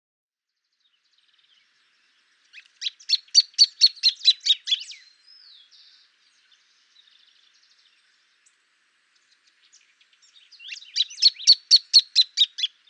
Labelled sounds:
Spot-breasted Thornbird (Phacellodomus maculipectus)
- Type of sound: song
- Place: Potreros de Yala, Jujuy, Argentina
- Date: 2013-10-19 06:00